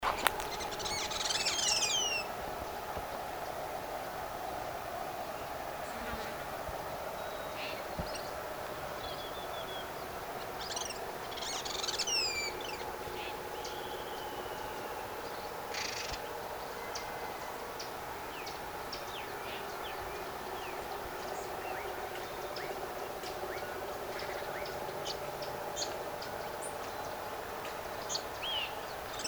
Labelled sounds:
Rose-throated Becard (Pachyramphus aglaiae)
- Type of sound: song
- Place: La Paz, Departamento de La Paz, Honduras
- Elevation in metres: 600
- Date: 2019-12-31 07:00
- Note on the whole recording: Observados y grabados en la laguna de oxidación de La Paz con Olympus LS P4